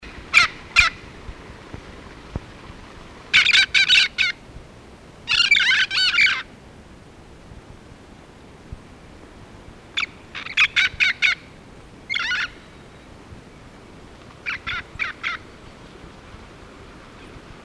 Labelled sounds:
Scaly-naped Amazon (Amazona mercenarius)
- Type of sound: flight call
- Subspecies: canipalliata
- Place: Morona-Santiago: mid Gualaceo-Limón road, Ecuador
- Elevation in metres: 2300
- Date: 1991-12-13